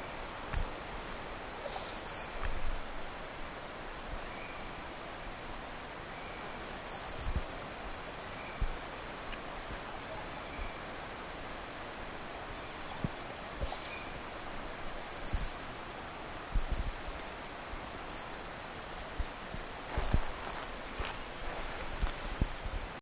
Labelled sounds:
Cabanis's Wren (Cantorchilus modestus)
- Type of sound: song